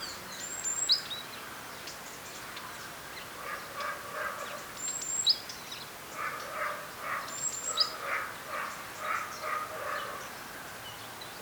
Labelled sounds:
Great Tit (Parus major)
- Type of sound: song
- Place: Luz (near Luz (Luz de Tavira)), Tavira, Faro, Portugal
- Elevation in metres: 20
- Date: 2020-01-28 17:10